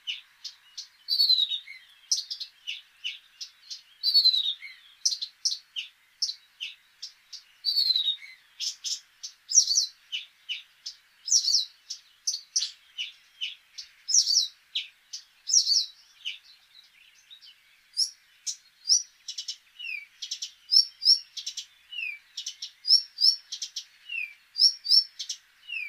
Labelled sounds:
Blyth's Reed Warbler (Acrocephalus dumetorum)
- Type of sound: song